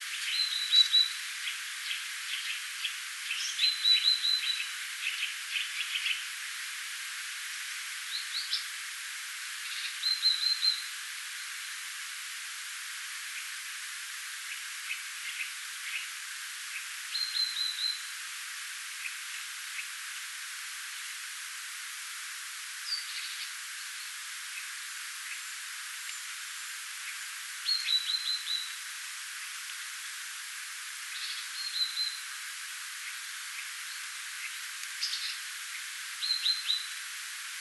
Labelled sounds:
Great Tit (Parus major)
- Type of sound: call
- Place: Siebentischwald, Augsburg, Bavarian Swabia, Bavaria, Germany
- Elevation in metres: 500
- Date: 2014-09-24